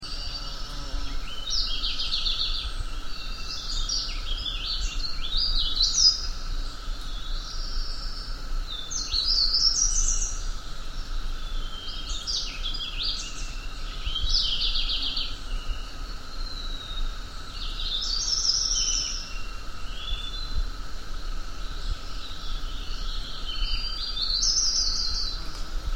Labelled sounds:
Lompobattang Leaf Warbler (Phylloscopus sarasinorum)
- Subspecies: sarasinorum
- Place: Mount Lompobattang, Sulawesi, Indonesia
- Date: 2009-06-18